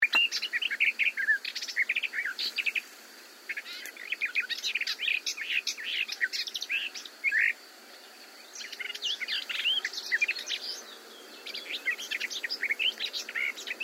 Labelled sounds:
Garden Warbler (Sylvia borin)
- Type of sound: song
- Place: La Puye, Vienne, Poitou-Charentes, France
- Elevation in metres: 110
- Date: 2015-05-11 10:00
- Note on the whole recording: In border of pond. The bird is in a tree, hidden in the foliage